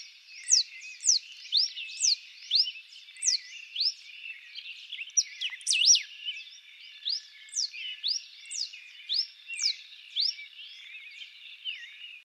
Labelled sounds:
Blue-and-yellow Tanager (Rauenia bonariensis)
- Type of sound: dawn song